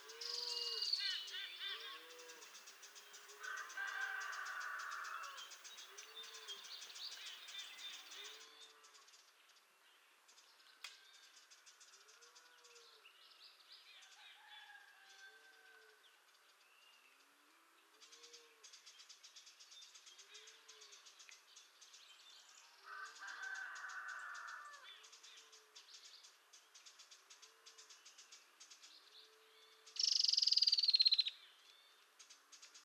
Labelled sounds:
White-striped Woodcreeper (Lepidocolaptes leucogaster)
- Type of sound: song